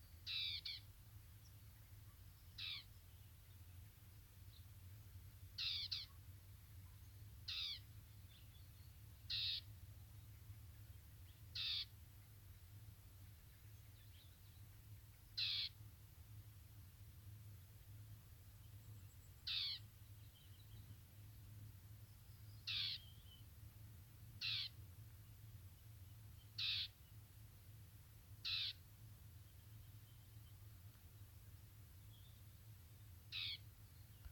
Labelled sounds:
Dartford Warbler (Curruca undata)
- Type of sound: alarm call